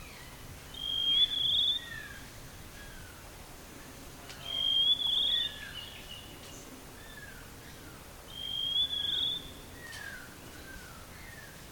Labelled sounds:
Grey Tit-Flycatcher (Myioparus plumbeus)
- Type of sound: song
- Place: Atewa Forest, Ghana
- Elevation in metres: 800
- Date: 2018-02-15 10:30